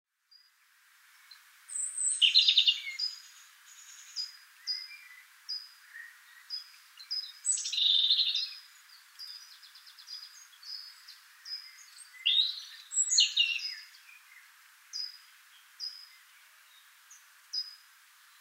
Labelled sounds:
European Robin (Erithacus rubecula)
- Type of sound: song
- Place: Clingendael Sterrebos e.o, Wassenaar, ZH, Netherlands
- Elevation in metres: 0
- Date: 2014-03-27 19:10